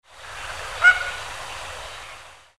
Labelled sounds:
Ringed Teal (Callonetta leucophrys)
- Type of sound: song
- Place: La Rinconada, Saladillo, Buenos Aires, Argentina
- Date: 2001-12-10